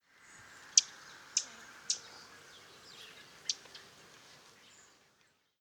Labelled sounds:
Dusky Warbler (Phylloscopus fuscatus)
- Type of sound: call
- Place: Schiermonnikoog, Schiermonnikoog, Friesland, Netherlands
- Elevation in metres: 0
- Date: 2020-10-12 9:37